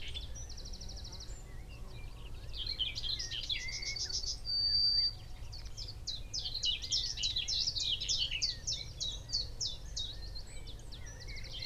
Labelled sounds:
Common Chiffchaff (Phylloscopus collybita)